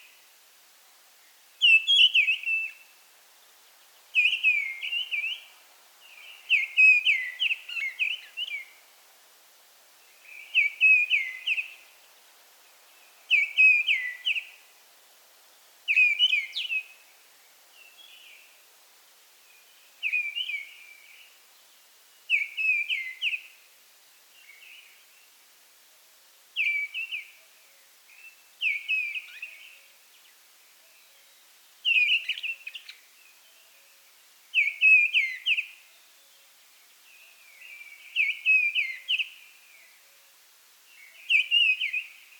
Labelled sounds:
Mistle Thrush (Turdus viscivorus)
- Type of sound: song